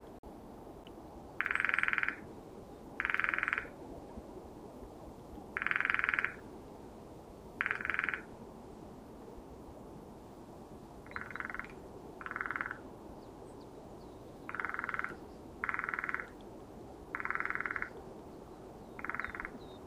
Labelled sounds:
Lesser Spotted Woodpecker (Dryobates minor)
- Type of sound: drumming
- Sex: male
- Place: Dahme-Spreewald (near Heidesee), Brandenburg, Germany
- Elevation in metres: 40
- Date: 2015-02-13 08:16